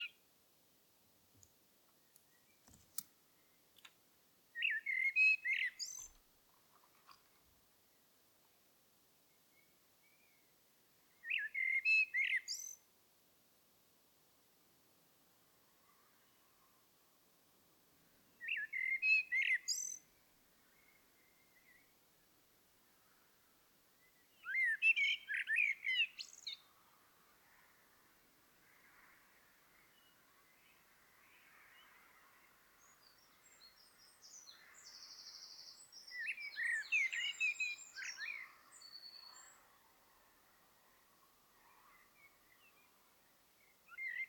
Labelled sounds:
Common Blackbird (Turdus merula)
- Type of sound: song
- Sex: male
- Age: adult
- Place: Viborg, Viborg Municipality, Central Denmark Region, Denmark
- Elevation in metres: 40
- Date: 2021-04-27 21:14